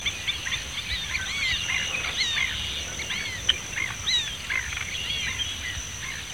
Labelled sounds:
Fulvous Whistling Duck (Dendrocygna bicolor)
- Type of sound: call
- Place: Anahuac NWR, TX, United States
- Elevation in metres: 0
- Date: 1999-04-08 07:00
- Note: ID certainty 100%. (Archiv. tape 74 side A track 51 seq. A)